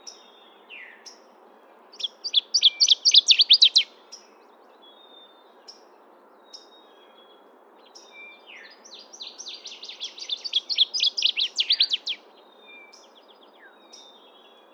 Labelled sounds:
Northern Waterthrush (Parkesia noveboracensis)